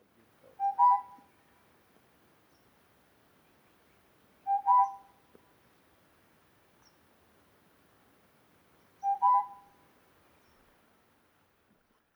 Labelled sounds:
Tropical Boubou (Laniarius major)
- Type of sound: song
- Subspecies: ambiguus
- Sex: female, male
- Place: Gatamaiyu Forest Reserve, Kiambu County, Kenya
- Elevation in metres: 2300
- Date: 2018-09-09 09:30
- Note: Presumed pair duetting